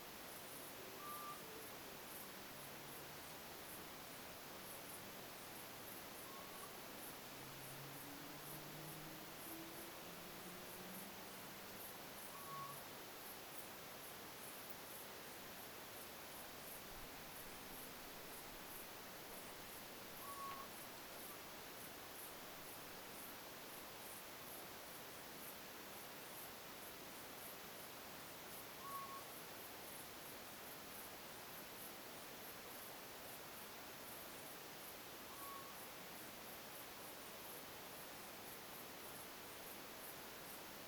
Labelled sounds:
Little Owl (Athene noctua)
- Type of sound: call